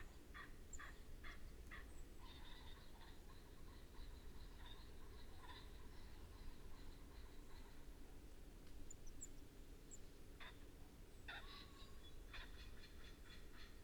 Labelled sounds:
Great Tit (Parus major)
- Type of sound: call